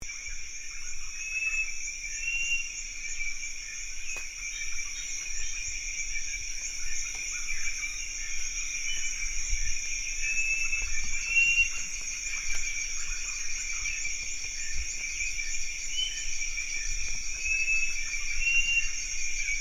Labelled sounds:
Fire-crested Alethe (Alethe castanea)
- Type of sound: call
- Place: Chimpanzee Camp, Korup National Park, Cameroon
- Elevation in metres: 160
- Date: 2015-03-10 06:30
- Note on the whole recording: Calling above trail in primary rainforest adjacent to creek. Only ca. 1-2 meters above ground level. Alethe castanea was part of mixed flock. While this was believed to be a vocalization of Illadopsis rufipennis, no Illadopsis was seen and the sound was consistently coming from where the Alethe was perched, even when it moved. Based on what I have read and other recordings I have heard, I believe the Alethe castanea was imitating the calls of Illadopsis rufipennis